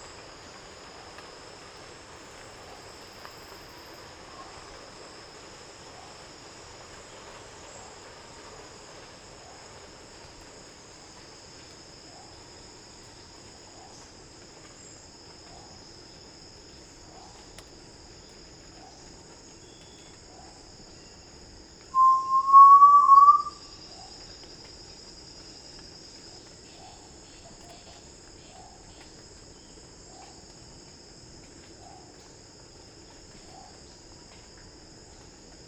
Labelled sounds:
Choco Tinamou (Crypturellus kerriae)
- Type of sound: song